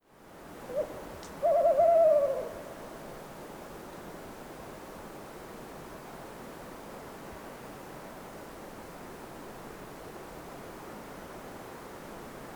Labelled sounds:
Maghreb Owl (Strix mauritanica)
- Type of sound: song
- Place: Djebel Zaghouan, Zaghouan, Tunisia
- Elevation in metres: 700
- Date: 2016-02-25 21:10